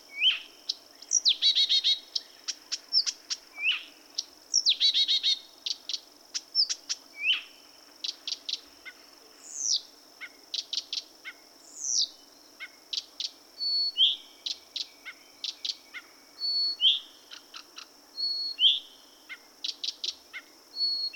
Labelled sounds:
Blyth's Reed Warbler (Acrocephalus dumetorum)